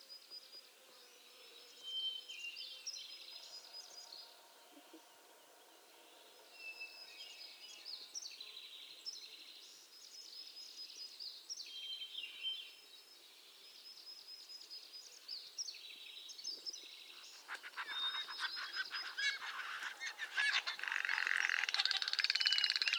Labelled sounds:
Steller's Jay (Cyanocitta stelleri)
- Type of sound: call